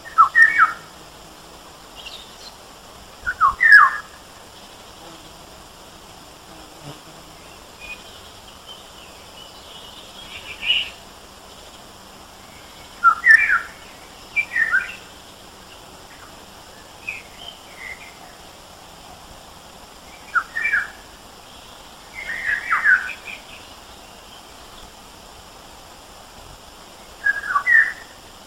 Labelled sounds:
Eurasian Golden Oriole (Oriolus oriolus)
- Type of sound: song